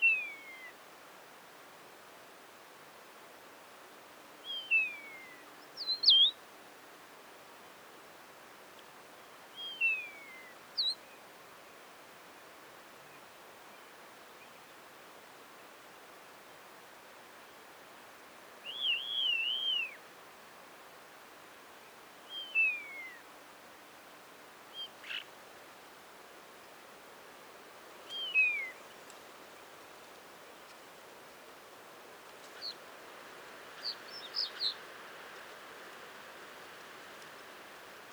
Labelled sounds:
Common Starling (Sturnus vulgaris)
- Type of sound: song